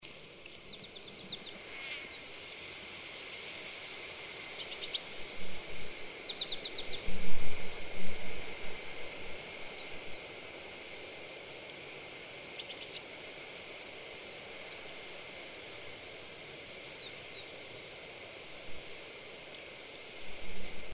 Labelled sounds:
Great Tit (Parus major)
- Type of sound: call
- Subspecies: aphrodite
- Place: Kantou, Limassol, Cyprus
- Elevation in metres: 190
- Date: 2013-09-02 17:16
- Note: Two birds foraging in dry scrub. Age and sex of the birds recorded unknown. Equipment used: Telinga Pro7 Stereo Dat Mic, Sound devices 702